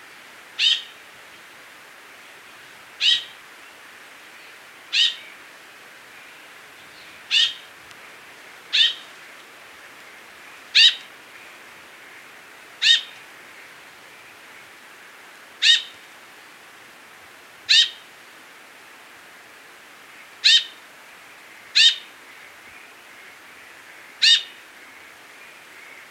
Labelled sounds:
Austral Thrush (Turdus falcklandii)
- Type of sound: call